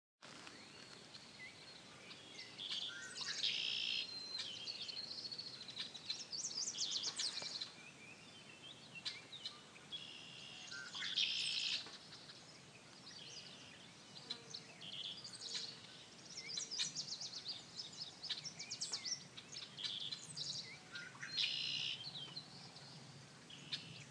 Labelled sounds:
White-crowned Sparrow (Zonotrichia leucophrys)
- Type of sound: song
- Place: Lake Cormorant, DeSoto County, Mississippi, United States
- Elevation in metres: 60
- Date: 2015-05-02 09:30